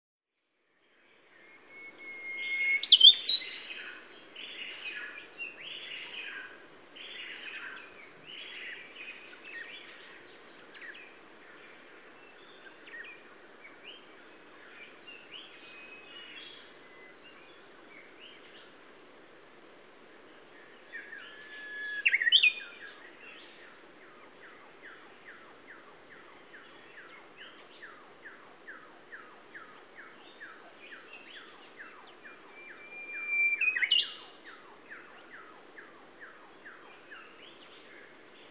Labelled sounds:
Fiji Bush Warbler (Horornis ruficapilla)
- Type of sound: song
- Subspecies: badiceps
- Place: Abaca, Koroyanitu Heritage Park, Viti Levu, Fiji
- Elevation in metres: 600
- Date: 2012-06-05 07:59